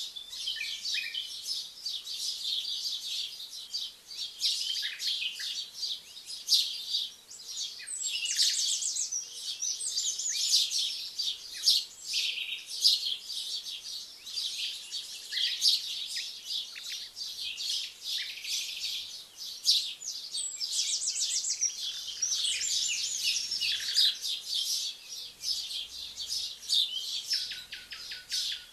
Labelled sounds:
House Sparrow (Passer domesticus)